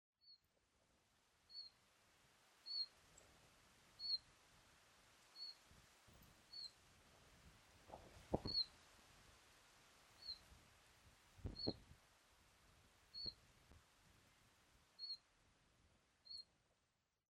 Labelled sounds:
Common Chiffchaff (Phylloscopus collybita)
- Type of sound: call
- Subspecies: tristis
- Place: Easington, East Riding of Yorkshire, England, United Kingdom
- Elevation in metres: 10
- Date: 2020-10-28 15:00